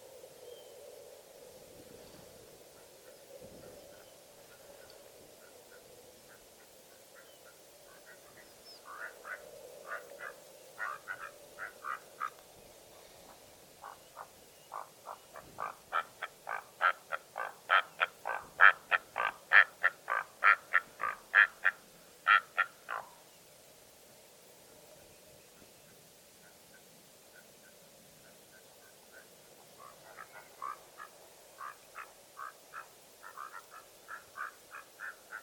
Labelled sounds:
Karoo Korhaan (Eupodotis vigorsii)